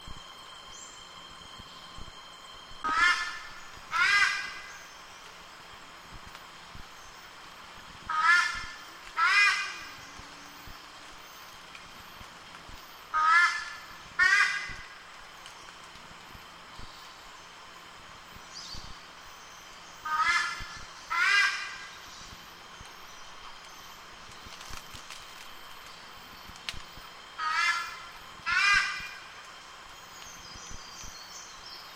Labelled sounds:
Collared Brushturkey (Talegalla jobiensis)
- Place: Dabra, Southern Mamberamo basin, Papua, Indonesia
- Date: 2000-09-06 08:45